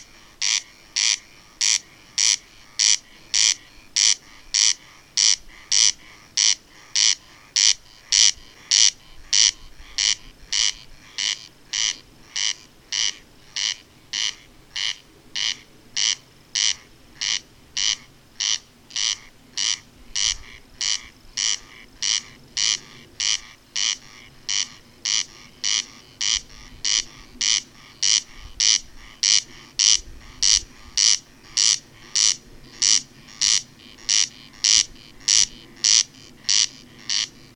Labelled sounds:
Corn Crake (Crex crex)
- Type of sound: song